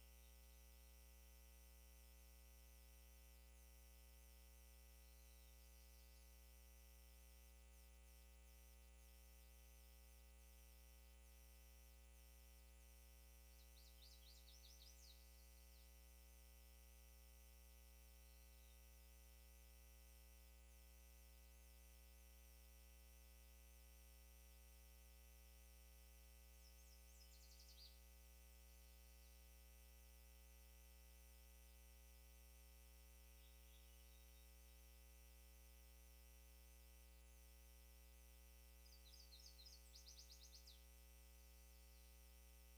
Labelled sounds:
Northern Waterthrush (Parkesia noveboracensis)
- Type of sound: song
- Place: Beatton Provincial Park, Canada
- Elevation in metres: 700
- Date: 1986-07-07 08:30